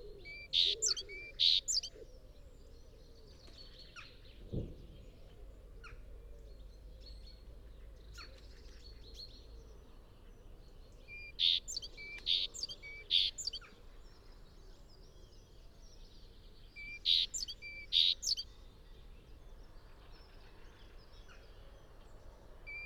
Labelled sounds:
Great Tit (Parus major)
- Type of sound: call